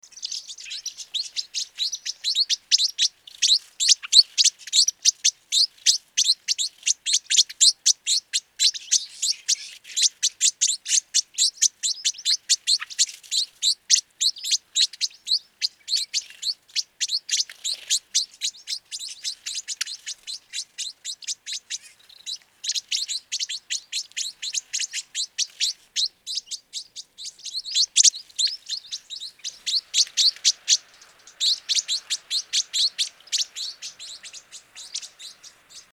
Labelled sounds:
Red-billed Firefinch (Lagonosticta senegala)
- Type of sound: call
- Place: Awash National Park, Ethiopia
- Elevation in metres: 1000
- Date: 2014-12-23 13:00
- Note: calls from eight or ten birds visiting a small pool with a drip, in grassy, disturbed thornscrub